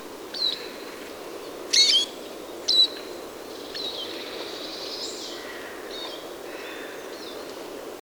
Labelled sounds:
Eurasian Siskin (Spinus spinus)
- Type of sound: call
- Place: Darsswald, Mecklenburg-Vorpommern, Germany
- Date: 2017-12-31